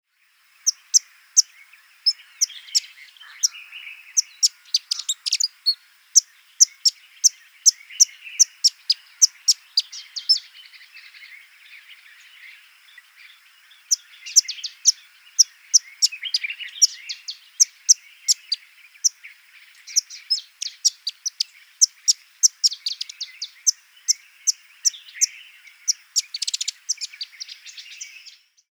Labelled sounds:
Brown Firefinch (Lagonosticta nitidula)
- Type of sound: call, song
- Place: Kamfinsa Area, Copperbelt Province, Zambia
- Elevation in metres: 1200
- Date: 2020-04-28